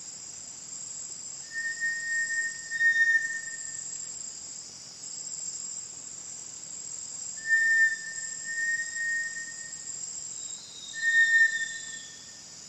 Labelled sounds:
Cinereous Tinamou (Crypturellus cinereus)